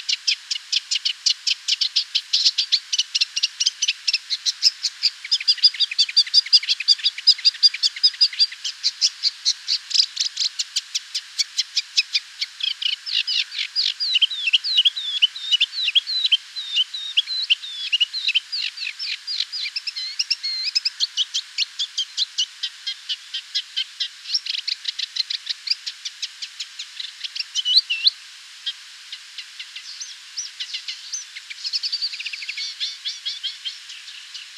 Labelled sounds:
Eurasian Reed Warbler (Acrocephalus scirpaceus)
- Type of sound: song